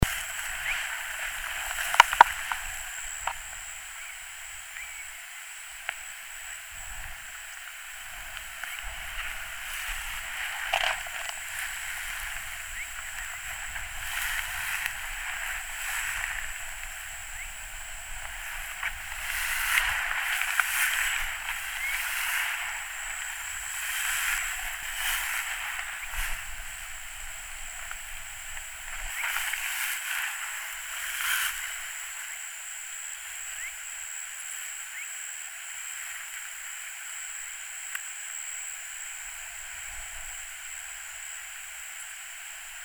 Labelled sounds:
Black-and-white Monjita (Heteroxolmis dominicana)
- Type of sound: call
- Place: Estancia San Alonso (CLT), Ibera, Corrientes, Argentina
- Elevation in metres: 200
- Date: 2010-12-28 10:00